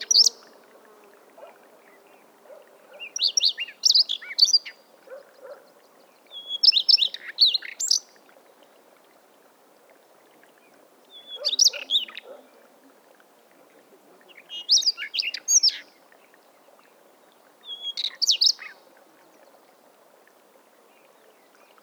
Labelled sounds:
Siberian Rubythroat (Calliope calliope)
- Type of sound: song